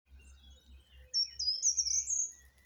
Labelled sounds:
Short-toed Treecreeper (Certhia brachydactyla)
- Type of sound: song
- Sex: male
- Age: adult
- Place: Arrondissement de Chartres (near Champhol), Eure-et-Loir, Centre-Val de Loire, France
- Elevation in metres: 130
- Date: 2021-04-22 18:37
- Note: Même individu que XC692266 et XC720602